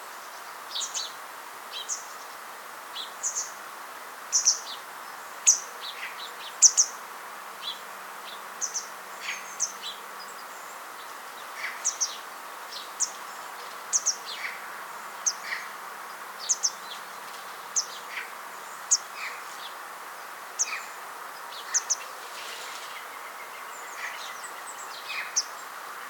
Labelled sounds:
Grey Wagtail (Motacilla cinerea)
- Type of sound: call, flight call
- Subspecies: cinerea
- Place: Great Britain (near Shirley), West Midlands, England, United Kingdom
- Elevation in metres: 130
- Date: 2021-08-13 06:30
- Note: Gain 8+ and high pass filter applied to the recording made in a suburban garden of a bird flying over shortly after dawn